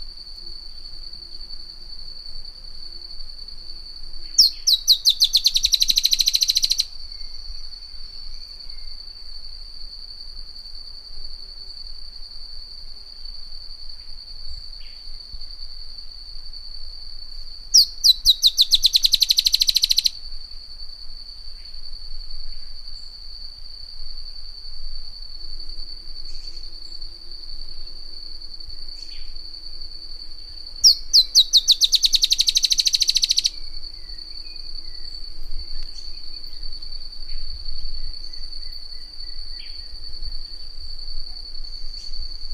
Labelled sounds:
Dusky-tailed Antbird (Drymophila malura)
- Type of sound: song